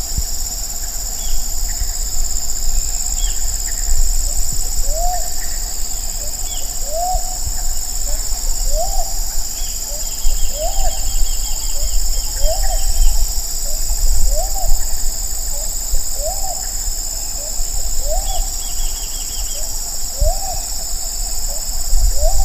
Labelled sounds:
Philippine Cuckoo-Dove (Macropygia tenuirostris)
- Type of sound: song
- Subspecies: borneensis
- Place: Sarawak, unspecified location, Malaysia
- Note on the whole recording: Recorded by James Eaton. Info on date and place of recording will be added later